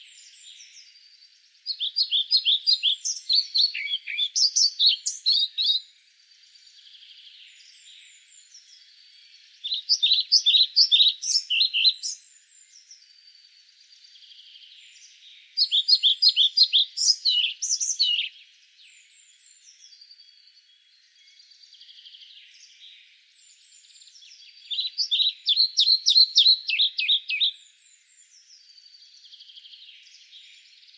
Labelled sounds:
European Pied Flycatcher (Ficedula hypoleuca)
- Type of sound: song